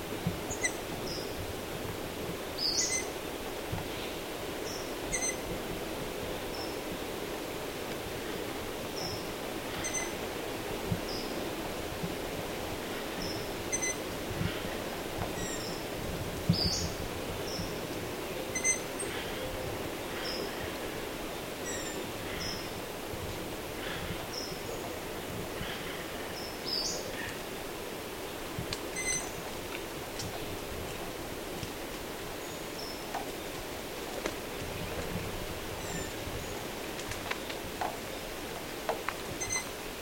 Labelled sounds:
Long-eared Owl (Asio otus)
- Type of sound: begging call